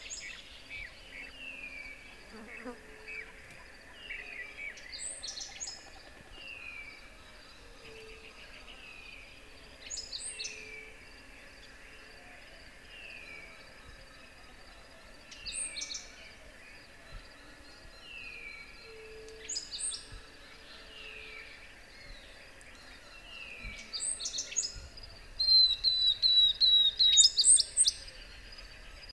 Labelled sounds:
Northern Beardless Tyrannulet (Camptostoma imberbe)
- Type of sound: song